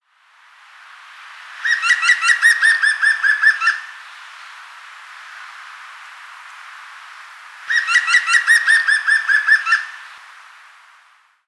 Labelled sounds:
European Green Woodpecker (Picus viridis)
- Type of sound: song
- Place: Levanger, Nord-Trøndelag, Norway
- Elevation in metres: 60
- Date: 2015-04-24 11:00